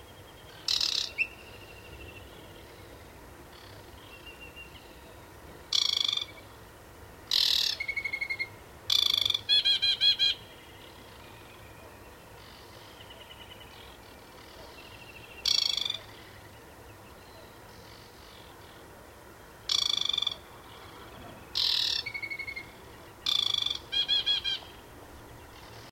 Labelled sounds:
Aquatic Warbler (Acrocephalus paludicola)
- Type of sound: song